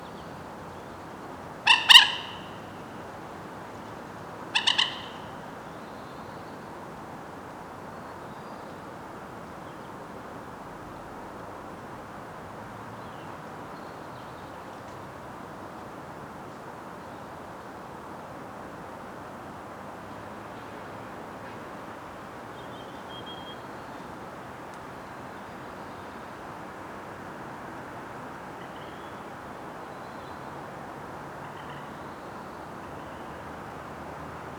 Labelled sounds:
Common Moorhen (Gallinula chloropus)
- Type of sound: nocturnal flight call
- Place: Savigny-sur-Orge, Essonne, Île-de-France, France
- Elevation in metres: 50
- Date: 2019-05-12 04:34